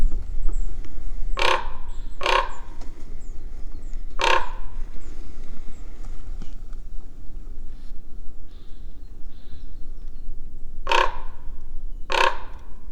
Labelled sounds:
Northern Raven (Corvus corax)
- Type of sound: call
- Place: Bogdain Khid, Bayanzurkh, Ulaanbaatar, Mongolia
- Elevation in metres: 1700
- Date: 2023-05-21 17:26